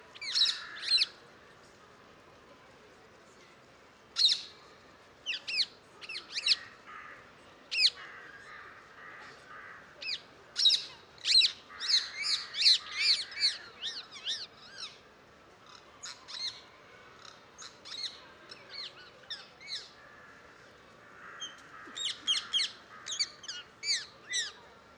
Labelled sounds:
Rose-ringed Parakeet (Psittacula krameri)
- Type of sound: flight call
- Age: adult
- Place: Jardin des Plantes (near Paris), Arrondissement de Paris, Île-de-France, France
- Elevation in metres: 30
- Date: 2020-01-04 16:00
- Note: Group of birds foraging in a public park. Distance: >20m Equipment: Dodotronic HiSound Stéréo AOM5024L parabola + Olympus LS-12